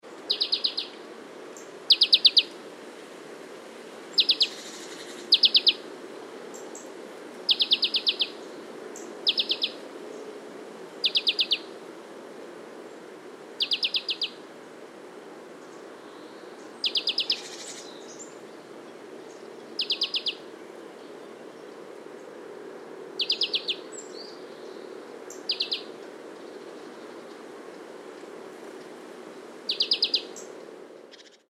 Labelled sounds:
Great Tit (Parus major)
- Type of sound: call, song
- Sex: male
- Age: adult
- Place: Piñeiral do faro, Illa de Arousa, Galicia, Spain
- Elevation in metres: 10
- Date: 2023-02-20 12:30